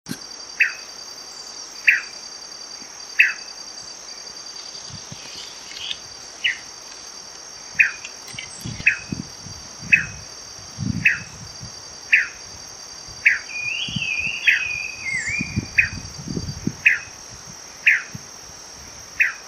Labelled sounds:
Olivaceous Elaenia (Elaenia mesoleuca)
- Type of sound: song
- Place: Pousada Caminhos do Caracol, Canela, Rio Grande do Sul, Brazil
- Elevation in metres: 700
- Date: 2018-03-09 09:51